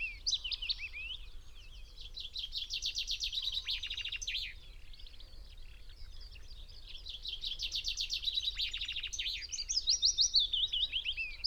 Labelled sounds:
Willow Warbler (Phylloscopus trochilus)
- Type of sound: song